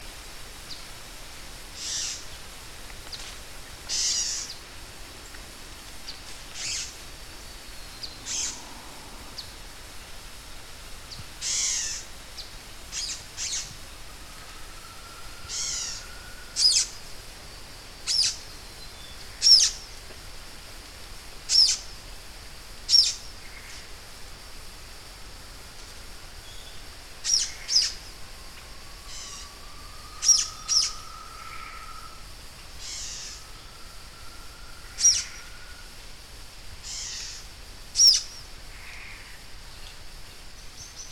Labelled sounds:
Rufous-tailed Antbird (Drymophila genei)
- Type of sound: call
- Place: Algulhas Negras road, Rio de Janeiro, Brazil
- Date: 2004-07-31 06:30
- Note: ID certainty 100%. (Archiv. tape 328 side B track 7 seq. A)